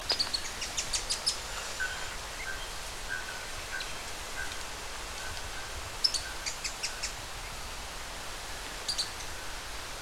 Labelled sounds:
Bay-ringed Tyrannulet (Phylloscartes sylviolus)
- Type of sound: call
- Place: Intervales National Park, Sao Paulo, Brazil
- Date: 2004-08-05 10:45
- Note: ID certainty 100%. (Archiv. tape 331 side A track 33 seq. A)